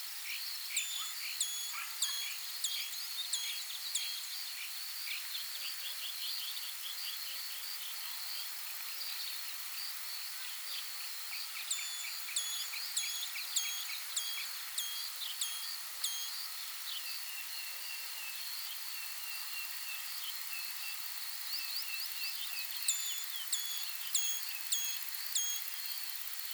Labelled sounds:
Violet-crowned Hummingbird (Leucolia violiceps)
- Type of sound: call, song, , dog
- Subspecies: ellioti
- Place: Privanzas Los Mochis Ahome, Sinaloa, Mexico
- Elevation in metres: 10
- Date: 2019-08-05 07:30